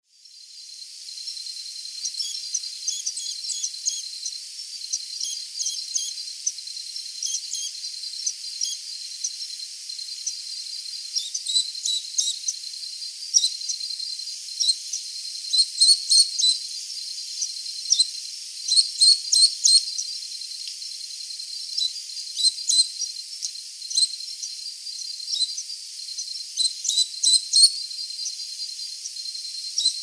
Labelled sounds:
Tiny Hawk (Accipiter superciliosus)
- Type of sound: call
- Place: Santa Rosa, Caaguazu, Paraguay
- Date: 2002-09-06